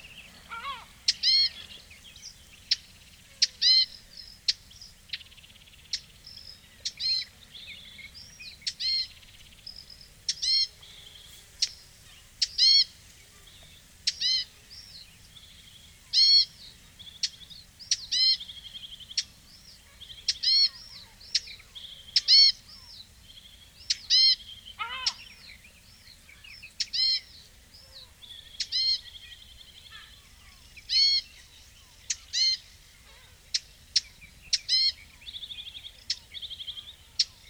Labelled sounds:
Eurasian Blackcap (Sylvia atricapilla)
- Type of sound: alarm call